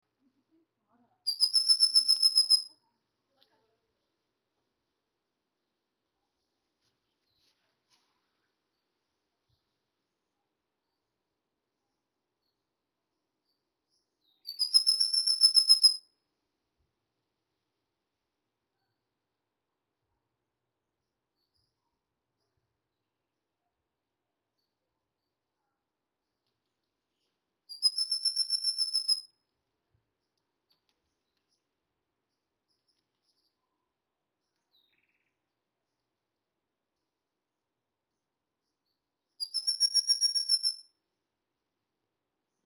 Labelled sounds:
Rufous Scrubbird (Atrichornis rufescens)
- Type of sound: song
- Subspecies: rufescens
- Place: Nyamulli Lookout (near O'Reilly), Scenic Rim Regional, Queensland, Australia
- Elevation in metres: 1200
- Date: 2022-03-21 09:40
- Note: Recording not modified. Beech forest about 8.5 kms into the Border Track, starting from O'Reilly's. At a gully with a treefall. Two birds were vocalising; one was seen several times but always briefly; presumably a male because it showed some black on the throat